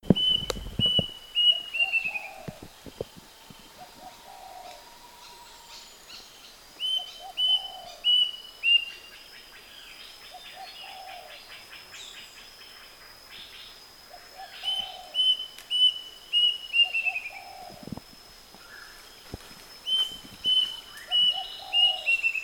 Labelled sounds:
Plaintive Cuckoo (Cacomantis merulinus)
- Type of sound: song
- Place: eBird hotspot: Baan Maka Nature Lodge, Kaeng Krachan, Thailand
- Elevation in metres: 130
- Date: 2020-06-13 11:30